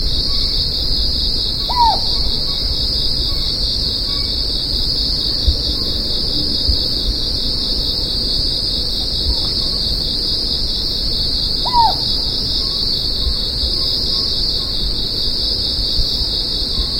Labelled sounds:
Collared Scops Owl (Otus lettia)
- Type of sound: song
- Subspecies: erythrocampe
- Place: Guangdong province, Shenzhen, Long Hua Yang Tai Shan, China
- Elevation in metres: 200
- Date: 2011-06-18 21:00